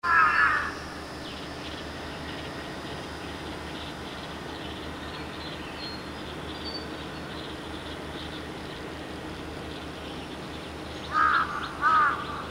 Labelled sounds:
Large-billed Crow (Corvus macrorhynchos)
- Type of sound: call
- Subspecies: colonorum
- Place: Titop Island, Cat Hai District, Hai Phong, Vietnam
- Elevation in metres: 10
- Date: 2013-04-28 06:00
- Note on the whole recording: Several seen around the boat